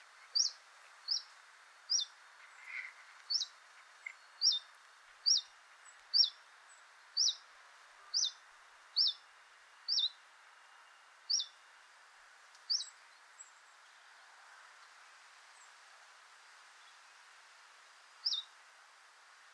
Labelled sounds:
Common Chiffchaff (Phylloscopus collybita)
- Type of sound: call, sweeoo
- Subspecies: collybita
- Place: Ridderkerk, Ridderkerk, Zuid-Holland, Netherlands
- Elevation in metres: 0
- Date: 2017-09-20 12:00